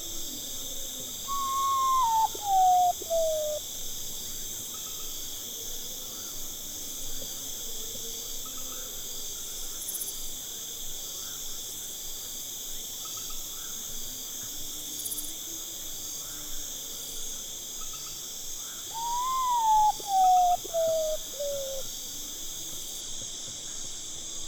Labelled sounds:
Common Potoo (Nyctibius griseus)
- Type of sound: song
- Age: adult
- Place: Finca San Jorge, Morelia/Caquetá, Colombia
- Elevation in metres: 240
- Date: 2023-08-26 20:00